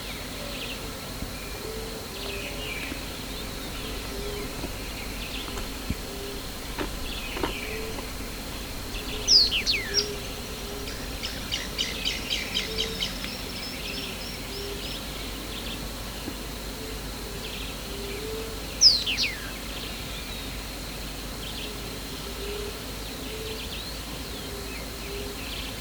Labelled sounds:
Greenish Elaenia (Myiopagis viridicata)
- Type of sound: calls